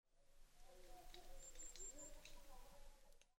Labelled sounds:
Goldcrest (Regulus regulus)
- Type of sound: call, nocturnal flight call
- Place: Akcja Siemianowka Bird Ringing Station (near Siemianowka), Podlaskie Voivodeship, Poland
- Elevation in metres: 150
- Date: 2020-10-09 00:30